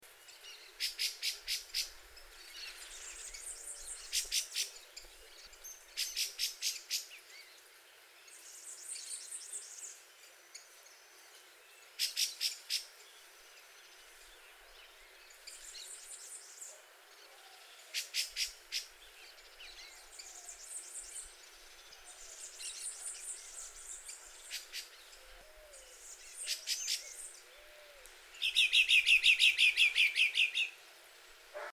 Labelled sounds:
Pale-breasted Thrush (Turdus leucomelas)
- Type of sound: call
- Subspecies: leucomelas
- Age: adult
- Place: Brotas, São Paulo, Brazil
- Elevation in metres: 650
- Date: 2020-07-14 16:30